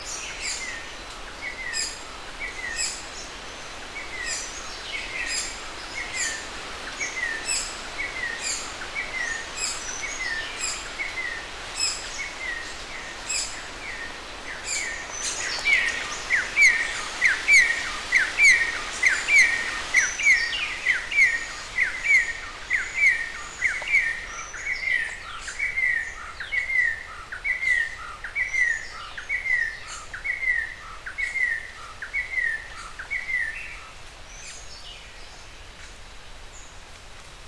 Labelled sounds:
Red-crowned Ant Tanager (Habia rubica)